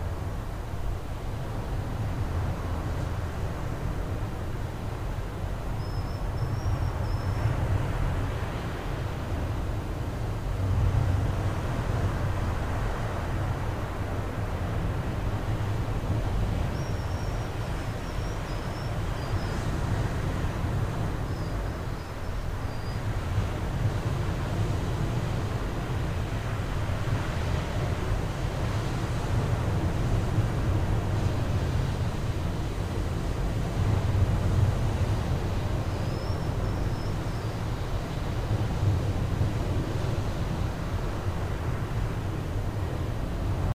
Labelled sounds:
White-rumped Swift (Apus caffer)
- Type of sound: begging call